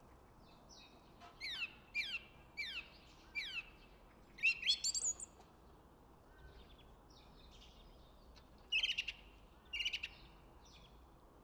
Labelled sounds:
Song Thrush (Turdus philomelos)
- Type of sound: song